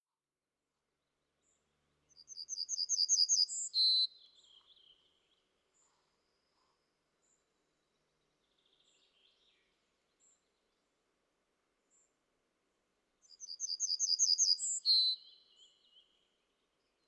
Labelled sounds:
Yellowhammer (Emberiza citrinella)
- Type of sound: song
- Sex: male
- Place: Norra Långsbo, Delsbo, Hälsingland, Sweden
- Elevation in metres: 50
- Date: 2021-07-07 21:23
- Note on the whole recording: Recorded: General observations: Stand of birches in an area with farmlands and mixed forests. Yellowhammer sings from the top of a birch. Temperature: 16°C/60.8°F. No wind. Other distinguishable species: Sound classification and rendering: Svensson et al, 2009, Collins Bird Guide, Second Edition, HarperCollinsPublishers. Recording equipment: Dodotronic Hi-sound Stereo AOL Parabolic Microphone, Sony PCM-A10 Recorder